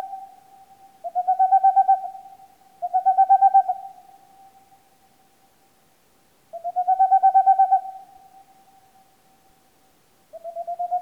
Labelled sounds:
Boreal Owl (Aegolius funereus)
- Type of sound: song